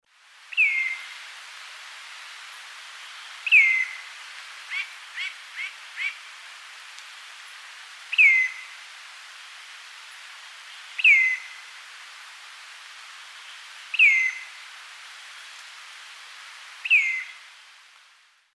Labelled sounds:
Northern Mountain Cacique (Cacicus leucoramphus)
- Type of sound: call
- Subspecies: leucoramphus
- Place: Napo: upper Cordillera de los Huacamayos, Ecuador
- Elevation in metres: 2150
- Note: Moore et al. 2013: Bird Sounds of Ecuador DVD At a nesting colony